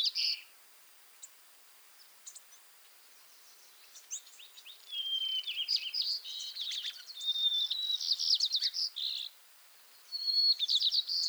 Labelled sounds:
White-crowned Sparrow (Zonotrichia leucophrys)
- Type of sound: song